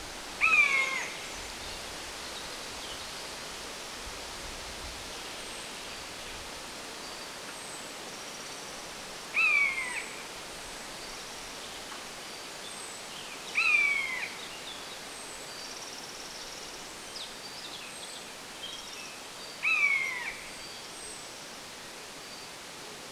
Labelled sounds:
Common Buzzard (Buteo buteo)
- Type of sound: call
- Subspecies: buteo
- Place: Szokolya, Vác District, Pest County, Hungary
- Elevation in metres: 340
- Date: 2012-05-27 09:40